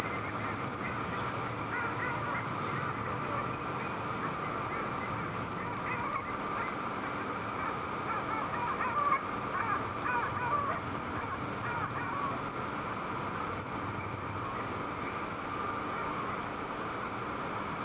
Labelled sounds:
Long-tailed Duck (Clangula hyemalis)
- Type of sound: nocturnal flight call
- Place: Skanörs södra stadspark, Vellinge Municipality, Skåne län, Sweden
- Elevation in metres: 0
- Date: 2021-04-13 23:34
- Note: A site first!